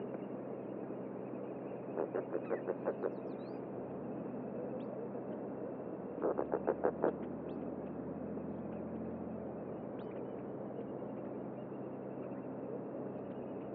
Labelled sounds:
Roseate Spoonbill (Platalea ajaja)
- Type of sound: call
- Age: adult
- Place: Salina, Sinaloa, Mexico
- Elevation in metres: 0
- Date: 2020-06-29 06:30
- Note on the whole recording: Mic. parabólico MA1Len 13" en Tascam DR40-X